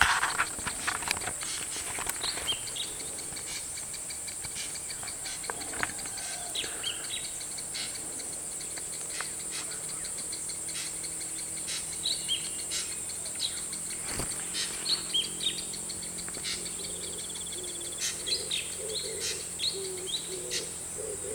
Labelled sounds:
Ashy Drongo (Dicrurus leucophaeus)